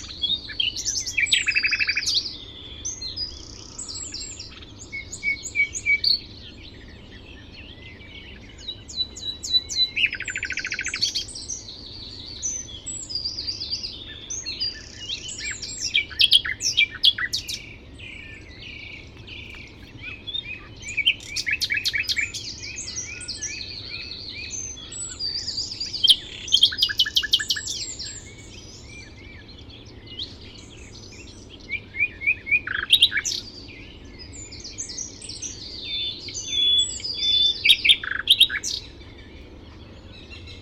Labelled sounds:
Common Nightingale (Luscinia megarhynchos)
- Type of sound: song